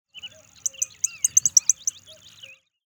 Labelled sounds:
Common Grasshopper Warbler (Locustella naevia)
- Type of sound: call
- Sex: male
- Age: adult
- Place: Biebrza and Narew Valley, Poland
- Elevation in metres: 110
- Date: 2019-05-11 06:00